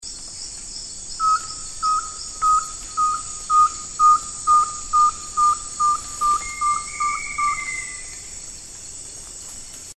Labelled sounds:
Rusty-belted Tapaculo (Liosceles thoracicus)
- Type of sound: song
- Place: Orellana, Ecuador
- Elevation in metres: 240
- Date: 2012-12-22 17:30